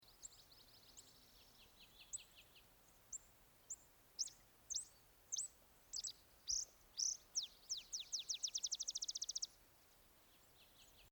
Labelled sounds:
Botteri's Sparrow (Peucaea botterii)
- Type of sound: song
- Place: Coronado National Forest (near Sonoita), Pima, Arizona, United States
- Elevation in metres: 1500
- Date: 2013-09-08 10:02